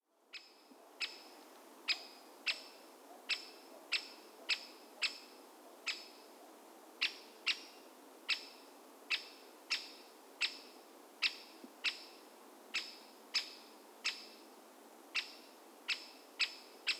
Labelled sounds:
Great Spotted Woodpecker (Dendrocopos major)
- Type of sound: call
- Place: Tychy, Tychy, śląskie, Poland
- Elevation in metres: 240
- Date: 2020-09-06 16:30
- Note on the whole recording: Mixed forest, high pass filter 250 Hz 48 dB, MKE 600, ZOOM H5